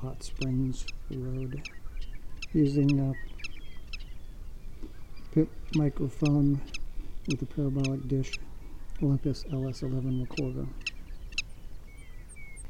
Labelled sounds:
Willet (Tringa semipalmata)